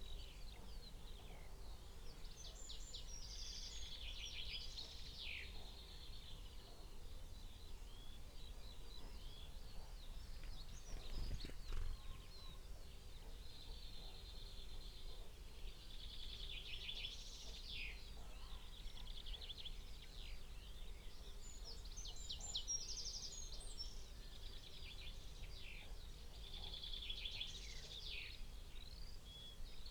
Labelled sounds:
Willow Warbler (Phylloscopus trochilus)